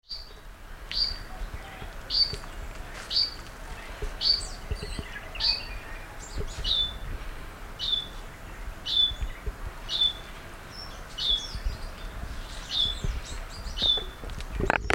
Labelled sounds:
Grey-headed Bulbul (Brachypodius priocephalus)
- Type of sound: song
- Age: adult
- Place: Malvan, Sindhudurg, Maharashtra, India
- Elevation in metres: 60
- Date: 2019-01-12 10:30
- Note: This record appears to extend the range (as illustrated on Xeno-canto) NW along the coast